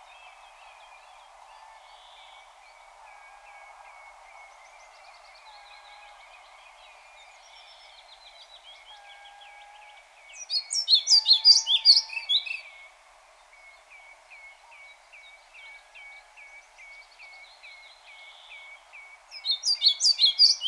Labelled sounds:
European Pied Flycatcher (Ficedula hypoleuca)